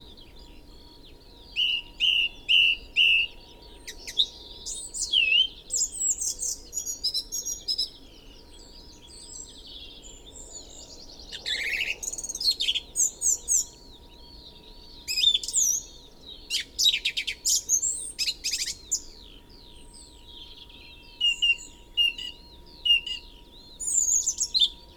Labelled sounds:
Song Thrush (Turdus philomelos)
- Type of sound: song
- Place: Ryedale District (near West Lutton), North Yorkshire, England, United Kingdom
- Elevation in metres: 100
- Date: 2017-05-23 05:54